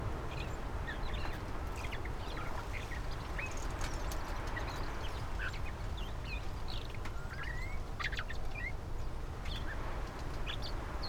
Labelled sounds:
Common Blackbird (Turdus merula)
- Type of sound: subsong
- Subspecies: merula
- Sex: male
- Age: adult
- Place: Ryedale District, (near Helperthorpe), North Yorkshire, England, United Kingdom
- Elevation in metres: 80
- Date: 2020-01-05 08:31
- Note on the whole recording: Blackbird song ... SASS ... not filtered ... background noise ... taken from extended recording